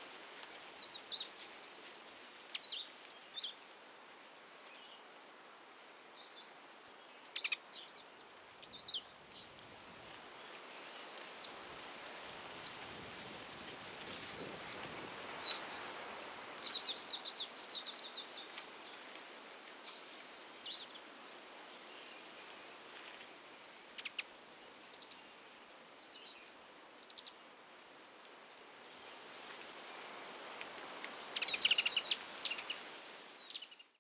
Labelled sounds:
Reunion Olive White-eye (Zosterops olivaceus)
- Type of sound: call
- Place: Bébour, Saint-Benoît, France
- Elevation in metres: 1300
- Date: 2017-10-09 08:00
- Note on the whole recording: Same bird as XC471812 (and same Z. borbonicus group in the near background). High-pass filtered (1000Hz, 6dB)